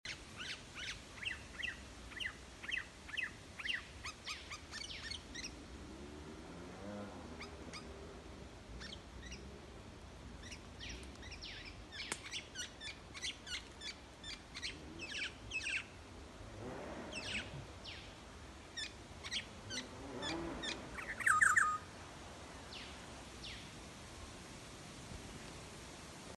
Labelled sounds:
Olive-backed Oriole (Oriolus sagittatus)
- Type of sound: imitation, song, subsong
- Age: adult
- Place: Anglesea Healthlands, Victoria, Australia
- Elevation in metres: 200
- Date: 2020-09-13 12:00
- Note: Unmodified recording. Some backgroud noise of trail bikes. Sex unknown. Oriole was perched low in shrub, seemed unperturbed by our presence. Sang for about 10 minutes with some pauses. Alternating between mimicry and typical call